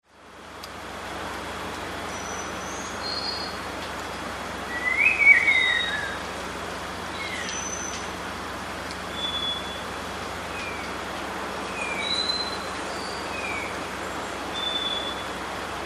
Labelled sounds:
Southern Nightingale-Wren (Microcerculus marginatus)
- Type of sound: song
- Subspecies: marginatus
- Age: adult
- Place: Cóndor Mirador road, El Pangui, Zamora Chinchipe, Ecuador
- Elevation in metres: 1500
- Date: 2019-08-09 10:00